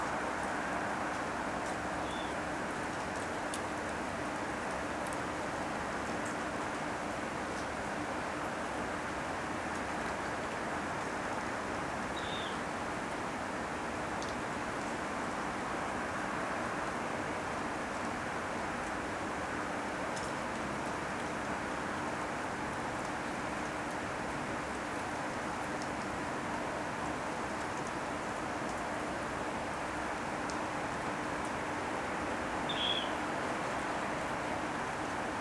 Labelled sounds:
Dunlin (Calidris alpina)
- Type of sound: nocturnal flight call
- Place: Dunkerque, Nord, Hauts-de-France, France
- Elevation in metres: 10
- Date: 2021-10-07 05:20